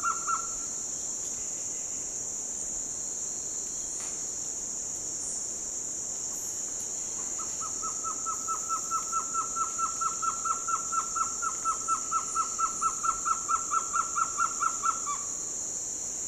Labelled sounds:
Blue-crowned Trogon (Trogon curucui)
- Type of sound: song